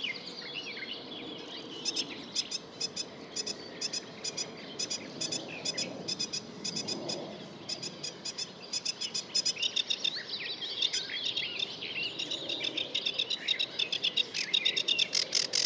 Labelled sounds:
Sedge Warbler (Acrocephalus schoenobaenus)
- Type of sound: song